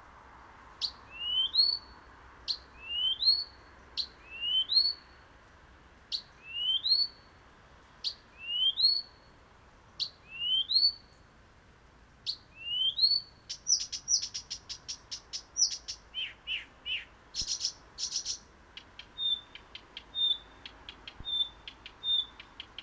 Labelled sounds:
Blyth's Reed Warbler (Acrocephalus dumetorum)
- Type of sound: song